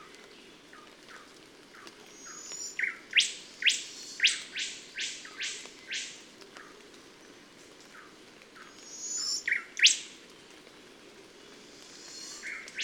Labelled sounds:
Regent Whistler (Pachycephala schlegelii)
- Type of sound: song